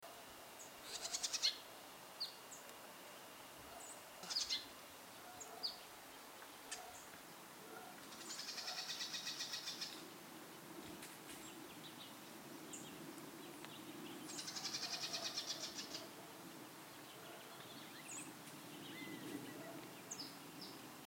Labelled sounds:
Plumbeous Vireo (Vireo plumbeus)
- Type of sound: alarm call
- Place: Anza Trail south of Tubac bridge, United States
- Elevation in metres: 950
- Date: 2016-11-13 10:30
- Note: I could have sworn I saw a Plumbeous Vireo make this strange agitated sound so I started recording. The bird was in a mixed flock of small birds like Bridled Titmouse, White-breasted Nuthatch, Ruby-crowned Kinglet, possibly some House and Bewick's Wrens. It was only 12 feet above my head in a Mesquite tree